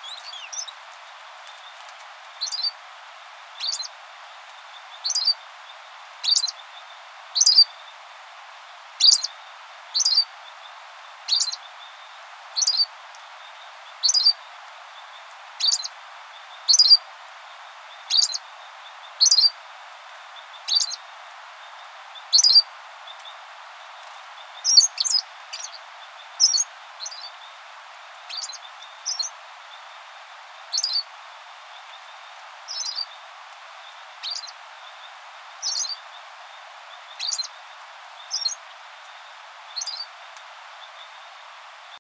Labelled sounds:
Tepui Wren (Troglodytes rufulus)
- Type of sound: song